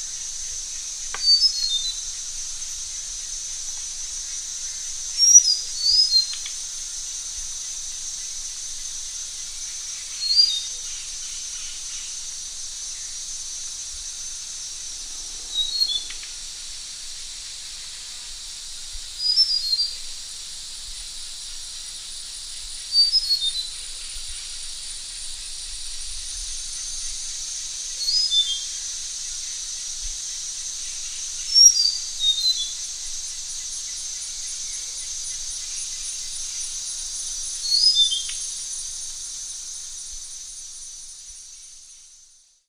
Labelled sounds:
Bornean Blue Flycatcher (Cyornis superbus)
- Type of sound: song